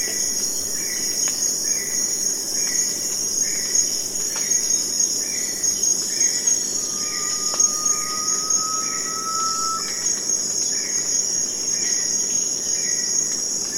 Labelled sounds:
Black-crowned Pitta (Erythropitta ussheri)
- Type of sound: call
- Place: Maliau Basin forest, Sabah, Malaysia
- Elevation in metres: 380
- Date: 2019-06-25 16:00